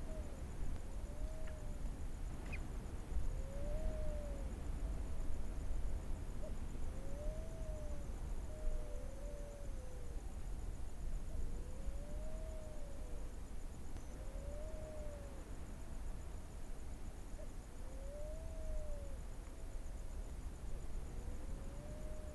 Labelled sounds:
Wedge-tailed Shearwater (Ardenna pacifica)
- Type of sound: song